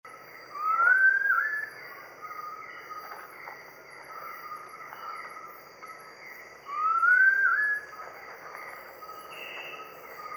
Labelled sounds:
Gould's Frogmouth (Batrachostomus stellatus)
- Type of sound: song
- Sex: male
- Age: adult
- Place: Kinabatangan District (near Kinabatangan), Bahagian Sandakan, Sabah, Malaysia
- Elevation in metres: 20
- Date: 2023-08-16 20:51